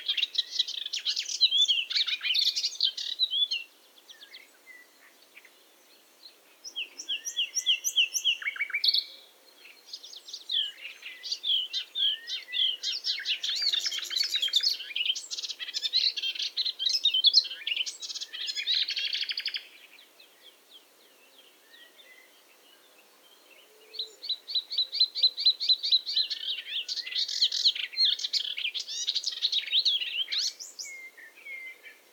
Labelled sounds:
Melodious Warbler (Hippolais polyglotta)
- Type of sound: song